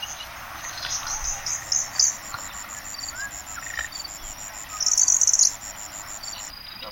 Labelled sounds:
Pallas's Grasshopper Warbler (Helopsaltes certhiola)
- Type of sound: call
- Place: Kratie, Cambodia
- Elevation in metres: 10
- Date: 2015-02-10 09:00